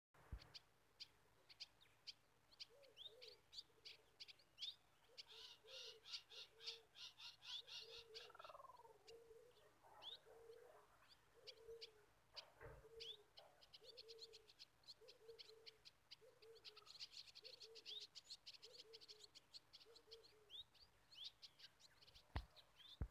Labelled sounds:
Red-billed Firefinch (Lagonosticta senegala)
- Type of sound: call
- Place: tawi conservancy, amboseli, Kenya
- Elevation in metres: 1200
- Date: 2017-07-26 08:25